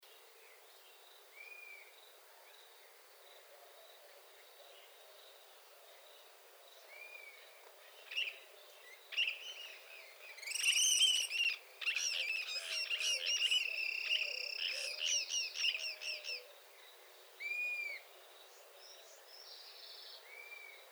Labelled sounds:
Dusky-capped Flycatcher (Myiarchus tuberculifer)
- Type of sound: call
- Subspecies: olivascens
- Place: Portal, Arizona, United States
- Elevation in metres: 1400
- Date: 2012-06-22 05:32
- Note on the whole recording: interaction involving four adults (not sure what is going on); this the second recording, which was further divided, this being the 2nd part of the 2nd recording